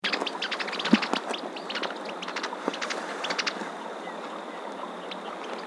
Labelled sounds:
White-throated Tyrannulet (Mecocerculus leucophrys)
- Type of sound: song
- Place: Papallacta Pass, Napo, Ecuador
- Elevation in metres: 4100
- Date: 2014-07-10 10:30